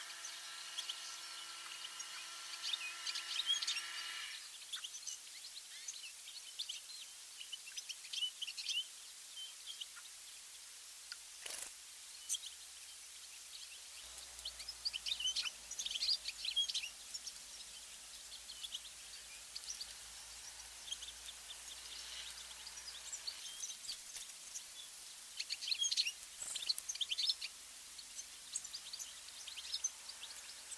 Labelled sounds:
European Goldfinch (Carduelis carduelis)